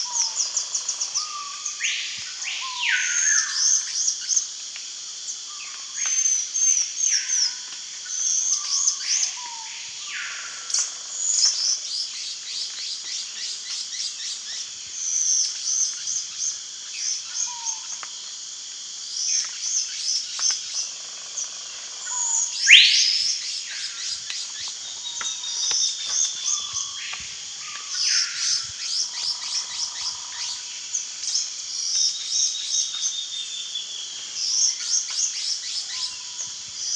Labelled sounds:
White-eyed Stipplethroat (Epinecrophylla leucophthalma)